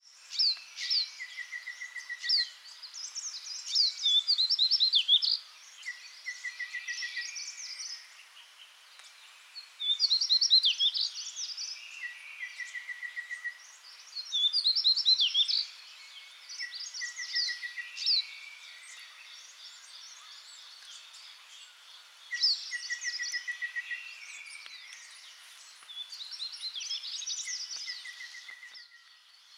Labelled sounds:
Grey Bush Chat (Saxicola ferreus)
- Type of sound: call, song
- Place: Phou Sam Soum, Xiangkhouang, Laos
- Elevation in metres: 2200
- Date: 2023-02-14 07:00